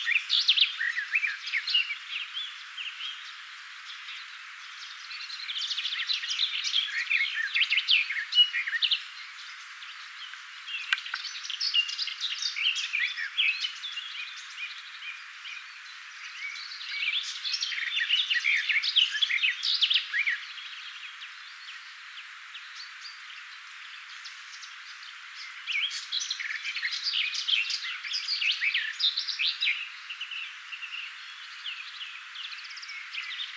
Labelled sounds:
Garden Warbler (Sylvia borin)
- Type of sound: song